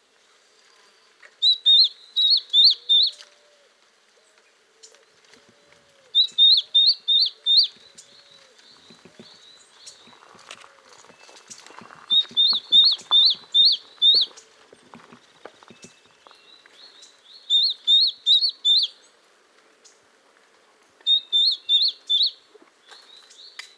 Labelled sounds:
Masked Gnatcatcher (Polioptila dumicola)